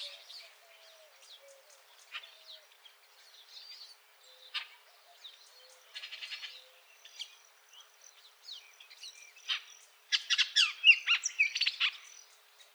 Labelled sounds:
Bullock's Oriole (Icterus bullockii)